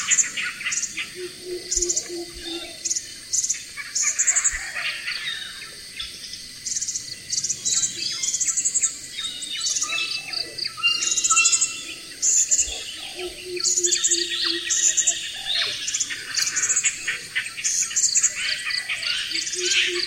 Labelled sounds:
Palawan Flowerpecker (Prionochilus plateni)